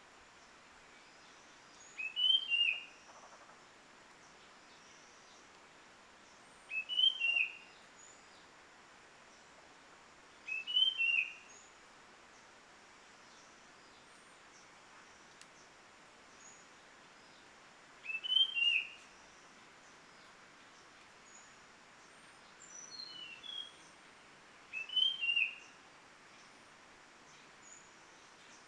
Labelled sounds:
Puff-throated Babbler (Pellorneum ruficeps)
- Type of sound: song